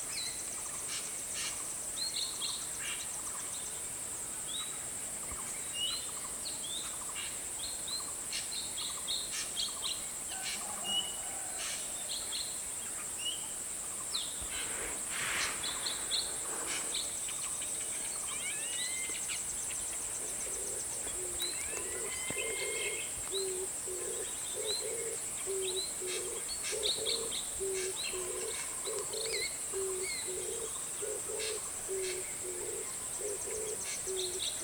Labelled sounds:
Ashy Drongo (Dicrurus leucophaeus)